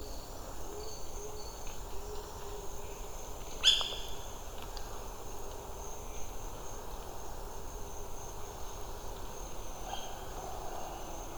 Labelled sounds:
Guianan Red Cotinga (Phoenicircus carnifex)
- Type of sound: call
- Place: Iracema falls, Presidente Figueiredo, Amazonas, Brazil
- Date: 2006-07-17 08:45
- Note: ID certainty 100%. (Archiv. tape 391 side B track 4 seq. A)